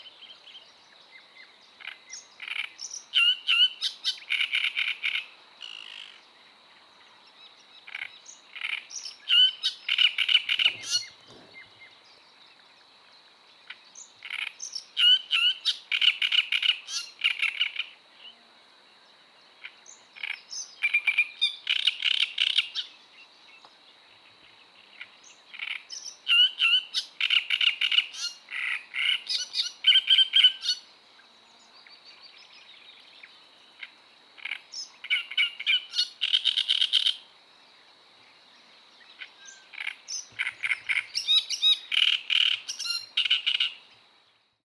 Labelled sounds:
Great Reed Warbler (Acrocephalus arundinaceus)
- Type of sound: song